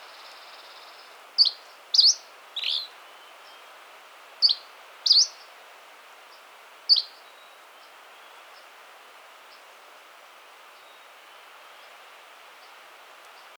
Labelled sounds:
American Dusky Flycatcher (Empidonax oberholseri)
- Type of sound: call